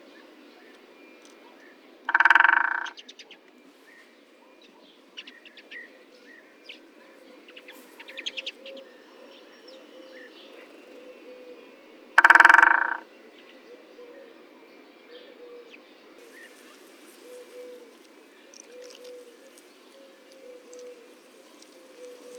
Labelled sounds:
Syrian Woodpecker (Dendrocopos syriacus)
- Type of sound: drumming, tapping
- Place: Tulcea, Municipiul Tulcea, Județul Tulcea, Romania
- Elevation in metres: 20
- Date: 2014-06-20 09:00